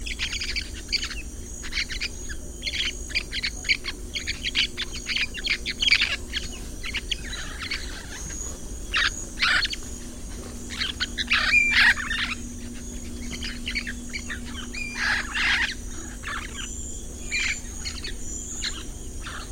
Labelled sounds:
Red-lored Amazon (Amazona autumnalis)
- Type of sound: flight call
- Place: Ixhuatlan del Sureste, Veracruz, Mexico
- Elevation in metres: 30
- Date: 2015-11-04 16:30
- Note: wildtronics bird flying towards us and crossing through calling